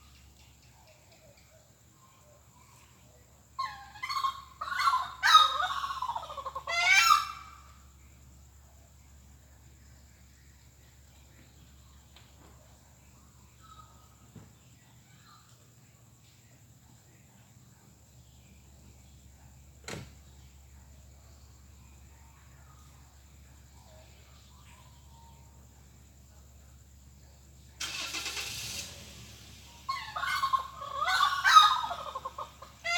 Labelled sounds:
Orange-footed Scrubfowl (Megapodius reinwardt)
- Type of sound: duet
- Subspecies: tumulus
- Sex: female, male
- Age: adult
- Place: Nightcliff, Northern Territory, Australia
- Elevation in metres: 10
- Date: 2023-10-19 05:34
- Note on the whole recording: territorial song